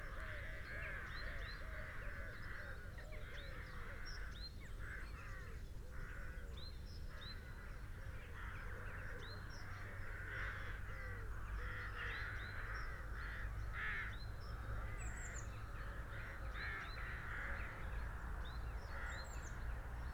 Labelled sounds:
Rook (Corvus frugilegus)
- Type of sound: call, flight call
- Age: adult
- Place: Ryedale District, (near Helperthorpe), North Yorkshire, England, United Kingdom
- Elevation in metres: 80
- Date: 2020-01-12 08:20
- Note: Rook call ... parabolic ... not filtered ... background